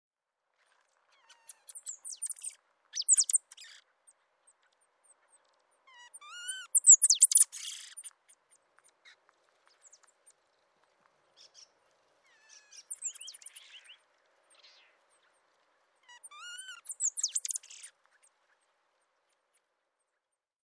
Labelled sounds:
Western Grasswren (Amytornis textilis)
- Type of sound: song
- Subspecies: textilis
- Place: Monkey Mia, Shark Bay, Australia
- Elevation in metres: 20
- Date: 2012-05-14 10:13
- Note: Telinga Pro 7 Dat Mic, Sound Devices 702